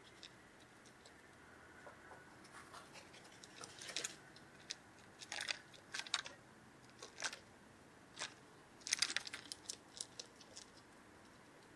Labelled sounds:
Hooded Crow (Corvus cornix)